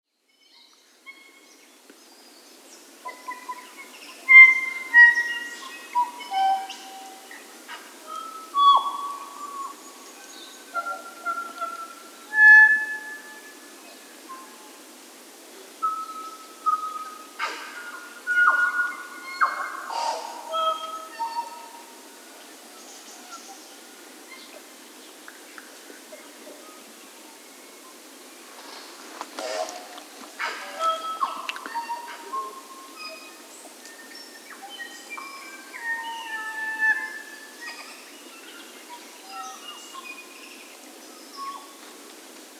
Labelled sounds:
North Island Kokako (Callaeas wilsoni)
- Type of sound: song
- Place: Waipapa Ecological Area, Pureora Forest, North Island, New Zealand
- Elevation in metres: 600
- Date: 2009-04-03 07:00